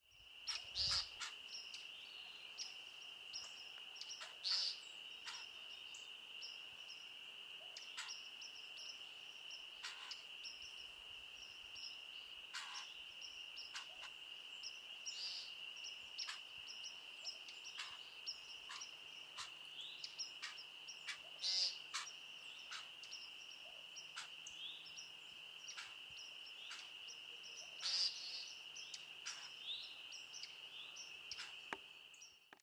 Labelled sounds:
American Woodcock (Scolopax minor)
- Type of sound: call
- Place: Nashville, Davidson County, Tennessee, United States
- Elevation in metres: 130
- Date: 2015-03-16 06:30